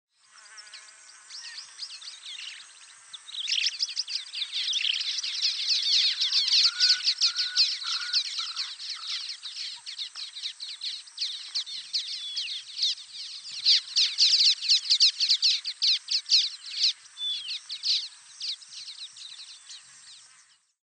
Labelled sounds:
Common Waxbill (Estrilda astrild)
- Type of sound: call
- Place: Nylsvley Nature Reserve, Limpopo, South Africa
- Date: 2013-02-02 17:00